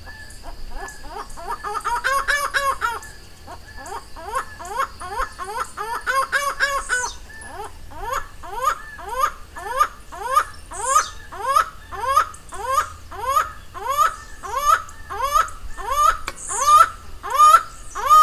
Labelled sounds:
Laughing Falcon (Herpetotheres cachinnans)
- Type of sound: song